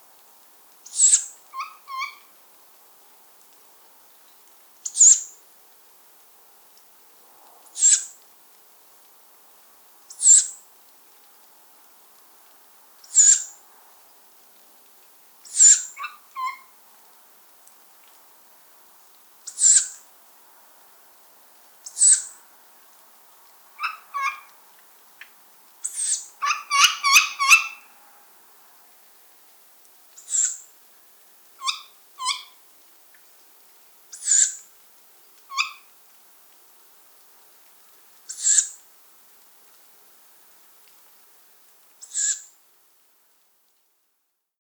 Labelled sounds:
Tawny Owl (Strix aluco)